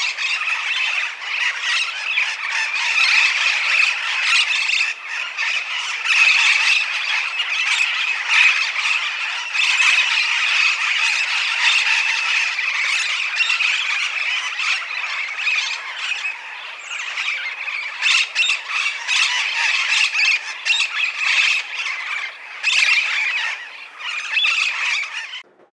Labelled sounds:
Slender-billed Parakeet (Enicognathus leptorhynchus)
- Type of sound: song